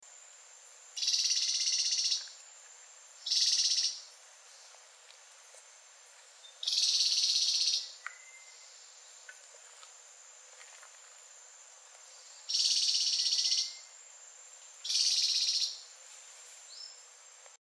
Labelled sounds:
Spot-winged Antbird (Myrmelastes leucostigma)
- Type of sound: call
- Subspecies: leucostigma
- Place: Finca El Porvenir, Puerto Losada, Colombia
- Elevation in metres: 360
- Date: 2017-07-16 08:00
- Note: Entre arbustos bajos y heliconias de bosque tropical húmedo